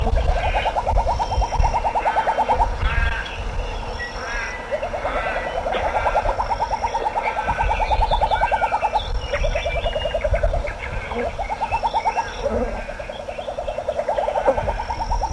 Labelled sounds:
Spotless Crake (Zapornia tabuensis)
- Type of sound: song
- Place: near Deniliquin, Australia
- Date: 2000-01-03